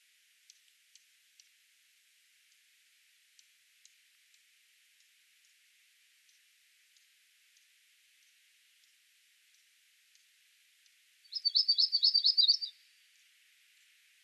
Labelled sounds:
Audubon's Warbler (Setophaga auduboni)
- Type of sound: song